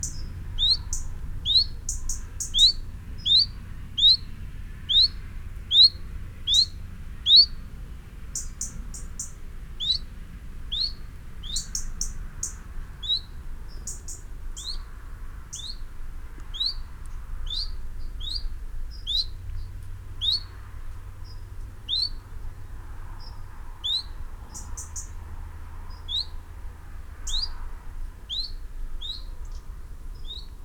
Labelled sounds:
Common Chiffchaff (Phylloscopus collybita)
- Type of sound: call
- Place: Ryedale District (near East Lutton), North Yorkshire, England, United Kingdom
- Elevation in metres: 90
- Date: 2012-09-01 07:30